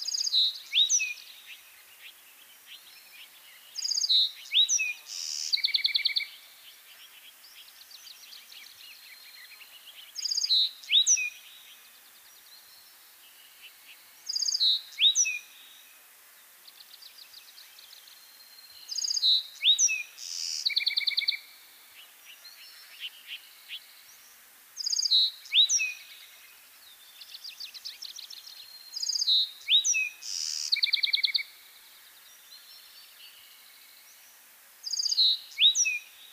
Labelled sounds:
Bewick's Wren (Thryomanes bewickii)
- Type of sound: song